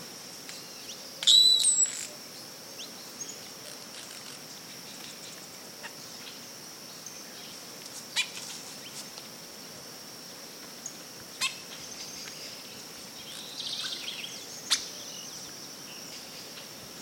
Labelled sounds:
Giant Cowbird (Molothrus oryzivorus)
- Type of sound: call, song
- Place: Parque Nacional de Ilha Grande, São Jorge do Patrocínio, Paraná., Brazil
- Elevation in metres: 380
- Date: 2020-10-27 07:00